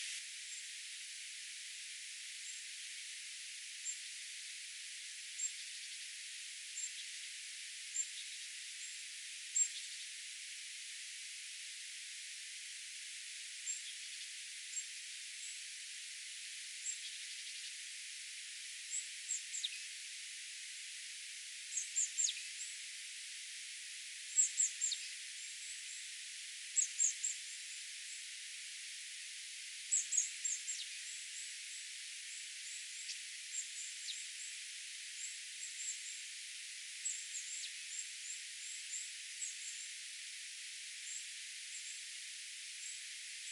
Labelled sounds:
Marsh Tit (Poecile palustris)
- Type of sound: call
- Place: Siebentischwald, Augsburg, Bavarian Swabia, Bavaria (rew-SÜD-nord-2tan), Germany
- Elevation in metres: 500
- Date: 2016-03-05 12:30
- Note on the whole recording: "call -long distance?" -- in mixed forest -- sound was trapped